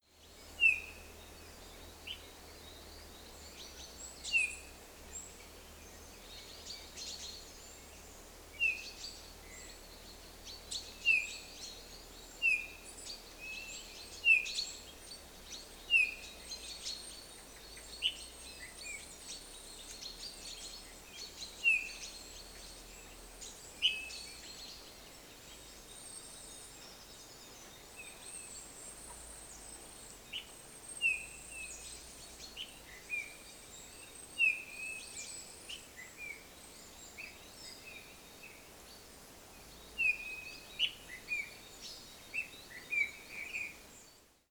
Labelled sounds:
Eurasian Bullfinch (Pyrrhula pyrrhula)
- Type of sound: call
- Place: Salvezines, Aude, Occitanie, France
- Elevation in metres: 1100
- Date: 2021-02-20 16:20